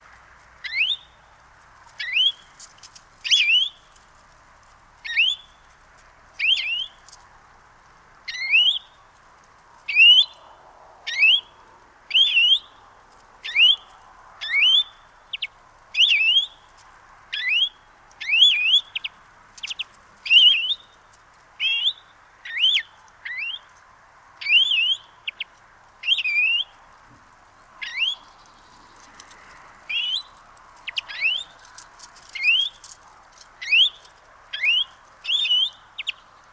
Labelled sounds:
European Greenfinch (Chloris chloris)
- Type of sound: song
- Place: Straumsbukta SNI, Norway
- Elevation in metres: 13
- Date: 2014-02-23 10:00